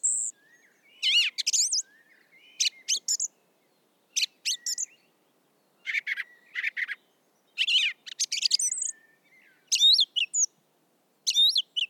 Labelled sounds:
Song Thrush (Turdus philomelos)
- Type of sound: song